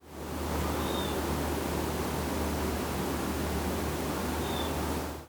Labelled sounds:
Dunlin (Calidris alpina)
- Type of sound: nocturnal flight call
- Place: Santa Maria, Mato Santo Espírito(near Tavira), Tavira, Faro, Portugal
- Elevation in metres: 30
- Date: 2020-04-24 02:38